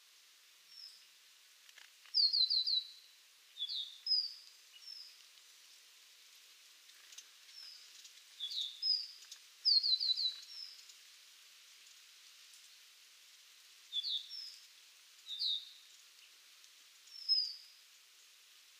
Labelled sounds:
West Mexican Euphonia (Euphonia godmani)
- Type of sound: call